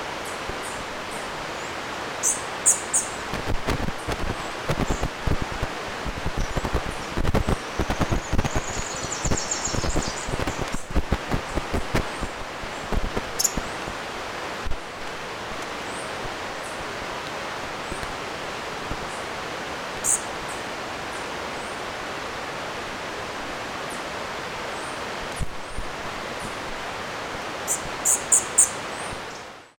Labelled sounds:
Yellow-throated Bush Tanager (Chlorospingus flavigularis)
- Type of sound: call